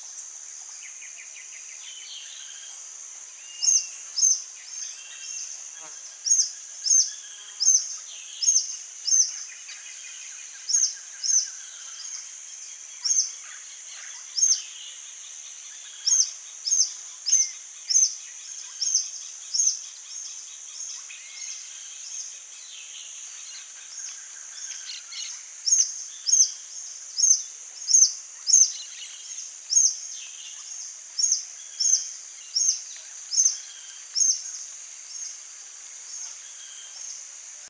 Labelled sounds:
Olive-spotted Hummingbird (Talaphorus chlorocercus)
- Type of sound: song